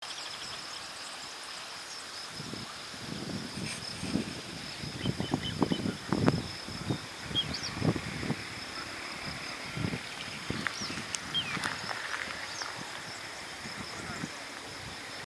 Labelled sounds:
Little Ringed Plover (Charadrius dubius)
- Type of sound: call
- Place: Pitões das Junias, Montalegre, Vila Real, Portugal
- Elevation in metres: 1100
- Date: 2015-05-31 16:00